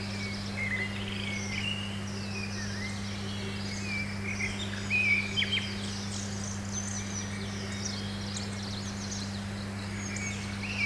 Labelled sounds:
White-throated Rock Thrush (Monticola gularis)
- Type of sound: song